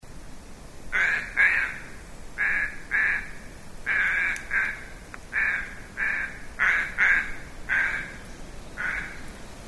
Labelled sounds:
Slender-billed Crow (Corvus enca)
- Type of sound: call
- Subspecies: celebensis
- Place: Sulawesi: nr Molino, Lompobattang Mts, Indonesia
- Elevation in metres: 1180
- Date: 2011-08-27 09:55